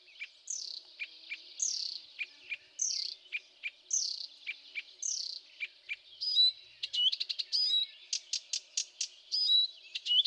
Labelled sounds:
Blyth's Reed Warbler (Acrocephalus dumetorum)
- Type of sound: song